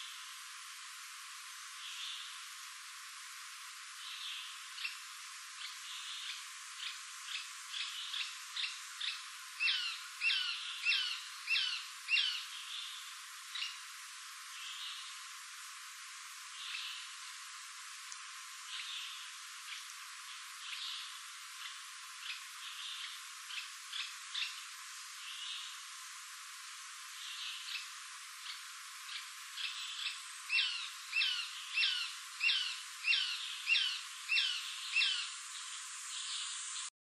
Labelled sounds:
Ochre-bellied Flycatcher (Mionectes oleagineus)
- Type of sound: song